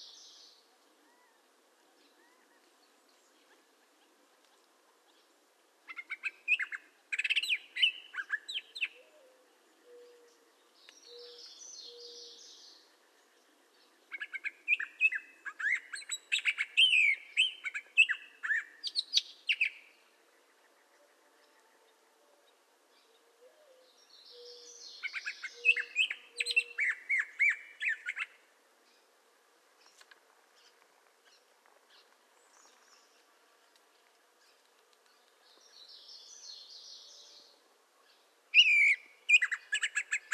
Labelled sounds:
Curve-billed Thrasher (Toxostoma curvirostre)